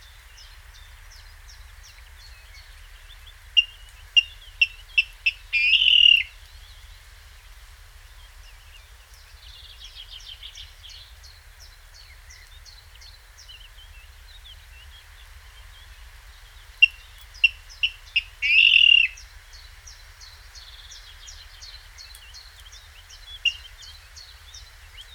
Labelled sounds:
Water Rail (Rallus aquaticus)
- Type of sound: call